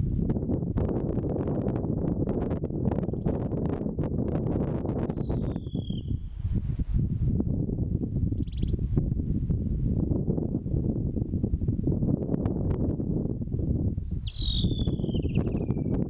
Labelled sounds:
African Rock Pipit (Anthus crenatus)
- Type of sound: song